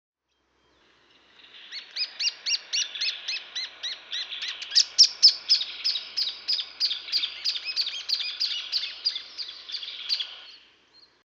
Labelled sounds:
Streak-fronted Thornbird (Phacellodomus striaticeps)
- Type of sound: song
- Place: Cuesta de Obispo road, Salta, Argentina
- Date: 2013-10-15 08:00